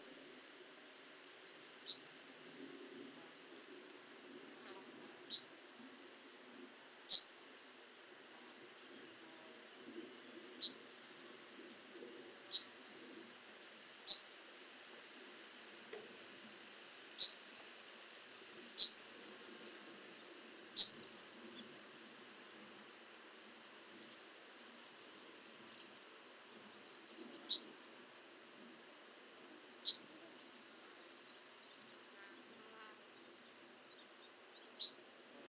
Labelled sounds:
Yellowhammer (Emberiza citrinella)